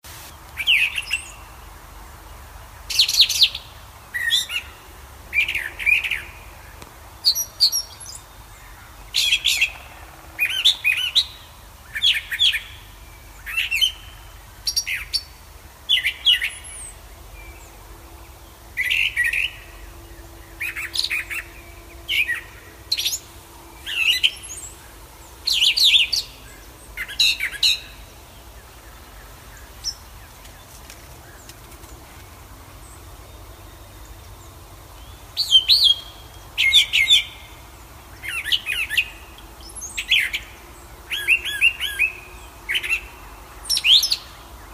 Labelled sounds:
Brown Thrasher (Toxostoma rufum)
- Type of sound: song
- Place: Tama (near Burlington), Des Moines, Iowa, United States
- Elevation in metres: 220
- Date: 2017-04-24 07:30
- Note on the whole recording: Typical song from a bird about 40ft above me in a tree on edge of deciduous forest. Amplified and high pass filter with Audacity